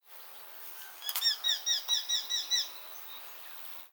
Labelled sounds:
Eurasian Hobby (Falco subbuteo)
- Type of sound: flight call
- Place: Offenbach (near Langen (Hessen)), Darmstadt, Hessen, Germany
- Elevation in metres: 100
- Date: 2022-07-16 10:30